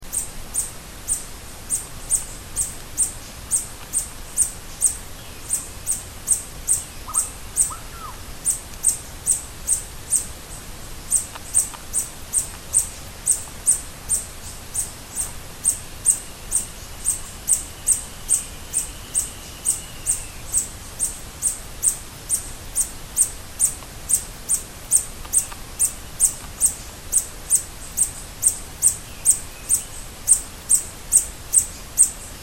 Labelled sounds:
Versicolored Emerald (Chrysuronia versicolor)
- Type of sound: song
- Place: Agrião, Parque Nacional da Serra do Itajaí, Presidente Nereu, Santa Catarina, Brazil
- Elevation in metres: 600
- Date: 2009-10-12